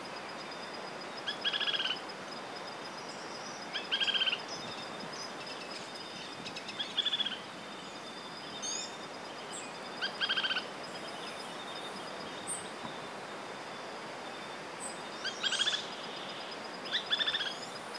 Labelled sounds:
Dark-breasted Spinetail (Synallaxis albigularis)
- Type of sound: song